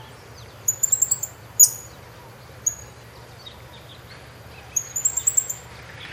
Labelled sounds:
Cattle Tyrant (Machetornis rixosa)
- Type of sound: song
- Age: adult
- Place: Taquaral de Goiás, Taquaral de Goiás, Goiás, Brazil
- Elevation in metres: 750
- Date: 2022-03-03 9:21